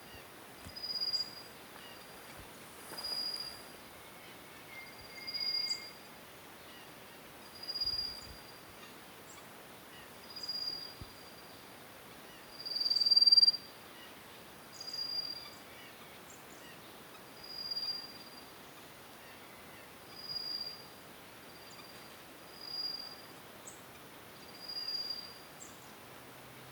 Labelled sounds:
Rufous-faced Warbler (Abroscopus albogularis)
- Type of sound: song